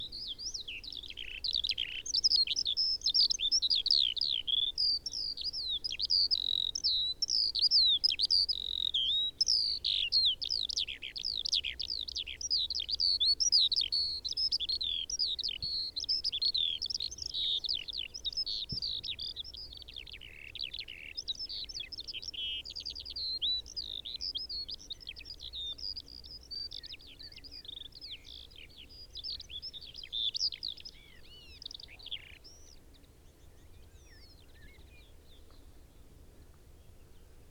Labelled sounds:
Eurasian Skylark (Alauda arvensis)
- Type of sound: song
- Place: Ryedale District (near West Lutton), North Yorkshire, England, United Kingdom
- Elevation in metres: 110
- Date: 2015-07-06 06:53